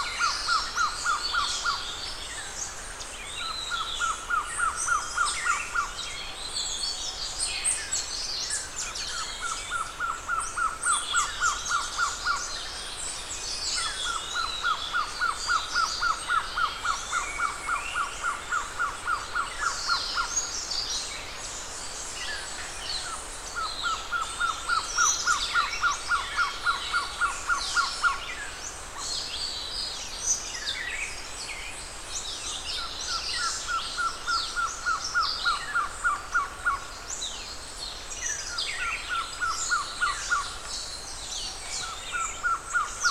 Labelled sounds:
Gartered Trogon (Trogon caligatus)
- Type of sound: ID certainty 100%. (Archiv. tape 163 side A track 30 seq. A)